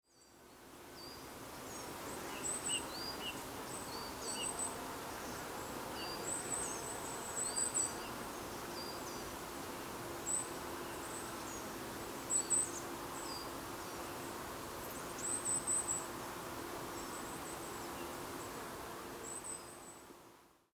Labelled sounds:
Eurasian Bullfinch (Pyrrhula pyrrhula)
- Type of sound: call
- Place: Naturpark Stromberg-Heuchelberg, Baden-Württemberg, Germany
- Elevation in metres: 380
- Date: 2015-10-24
- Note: Cut 4 of 4. Several Bullfinches in mixed forest